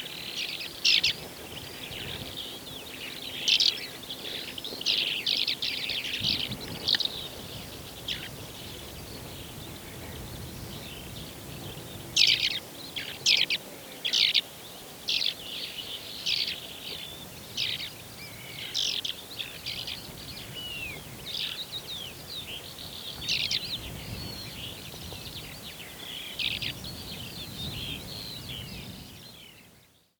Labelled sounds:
Mediterranean Short-toed Lark (Alaudala rufescens)